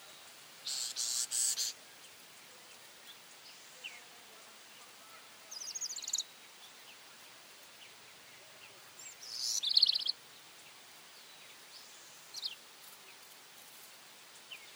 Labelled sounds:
Bewick's Wren (Thryomanes bewickii)